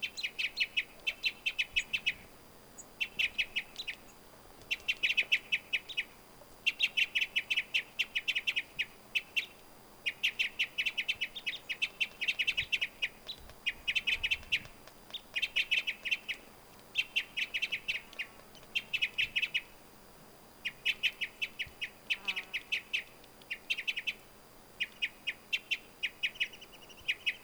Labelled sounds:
Red Crossbill (Loxia curvirostra)
- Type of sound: alarm call